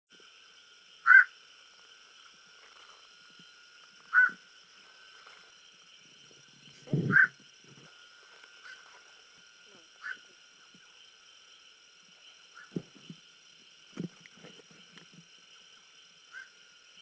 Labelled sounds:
Nankeen Night Heron (Nycticorax caledonicus)
- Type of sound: flight call
- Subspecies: major
- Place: Twin Lakes, Negros Oriental, Central Visayas, Philippines
- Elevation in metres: 900
- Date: 2014-04-11 19:00
- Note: Calling in flight high up in sky at night